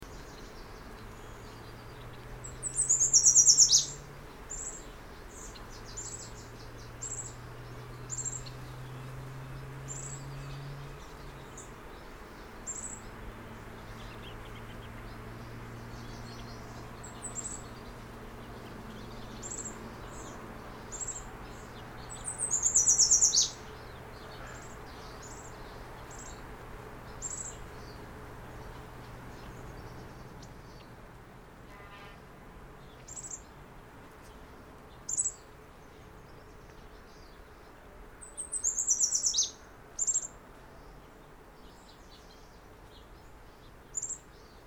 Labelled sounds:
American Yellow Warbler (Setophaga aestiva)
- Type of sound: song
- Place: Swan Lake, Victoria, Vancouver Island, BC, Canada
- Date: 2012-08-05 08:29